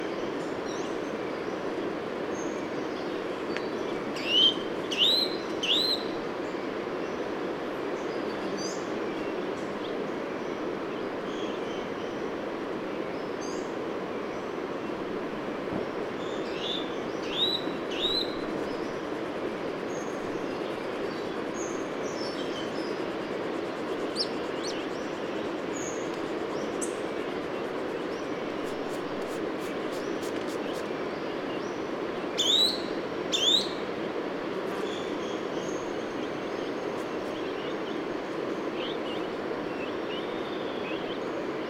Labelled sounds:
Zimmer's Flatbill (Tolmomyias assimilis)
- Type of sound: song
- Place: Camino Shueller, Yulitunqui, Pozuzo, Pasco, Peru
- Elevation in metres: 1000
- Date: 2010-08-24 8:02